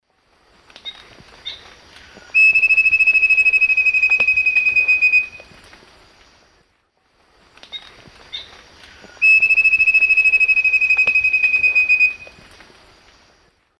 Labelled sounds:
Wing-banded Wren (Microcerculus bambla)
- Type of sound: song
- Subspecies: albigularis
- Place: Orellana: 'Tiputini Biodiversity Station', Ecuador
- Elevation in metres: 250
- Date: 1999-01-14